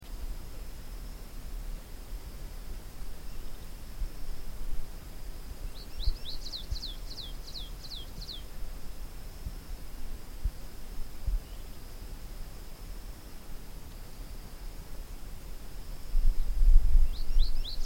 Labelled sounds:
Stripe-tailed Yellow Finch (Sicalis citrina)
- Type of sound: song
- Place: Campo Grande, Itaiópolis, Santa Catarina, Brazil
- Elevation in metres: 908
- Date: 2009-02-20